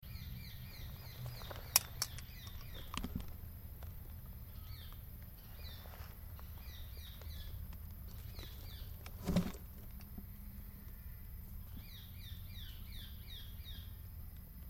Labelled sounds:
White-collared Foliage-gleaner (Anabazenops fuscus)
- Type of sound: song
- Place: Nazaré Paulista, São Paulo, Brazil
- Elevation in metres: 1000
- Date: 2014-02-10 08:30